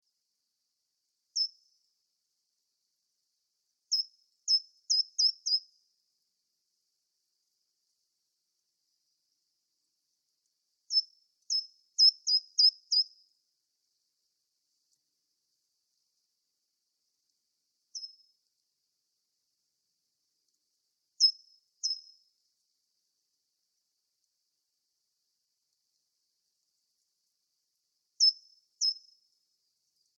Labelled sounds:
Short-toed Treecreeper (Certhia brachydactyla)
- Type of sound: call
- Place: Wanne, Liége, Belgium
- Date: 2008-04-12 13:05